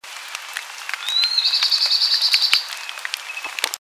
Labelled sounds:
Spot-necked Babbler (Stachyris strialata)
- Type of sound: song
- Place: Tam Dao, Vietnam
- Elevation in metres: 1100
- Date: 2009-03-13